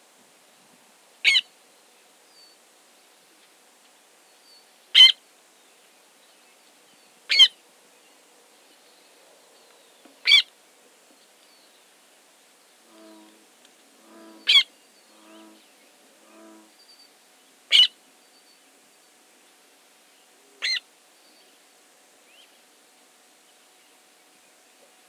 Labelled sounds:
Virginia Rail (Rallus limicola)
- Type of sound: call